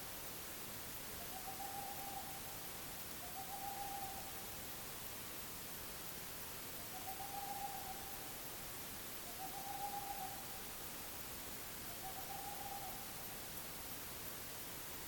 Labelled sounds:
Boreal Owl (Aegolius funereus)